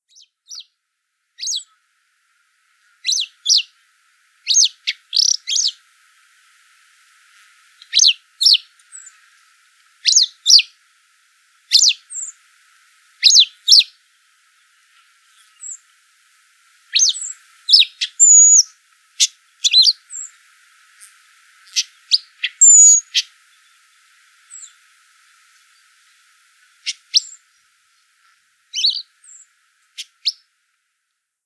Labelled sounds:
Sabota Lark (Calendulauda sabota)
- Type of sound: song
- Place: Klerksdorp, Southern DC, North West, South Africa
- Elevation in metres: 1500
- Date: 2019-01-19 06:30
- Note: Singing from highest point of thorn tree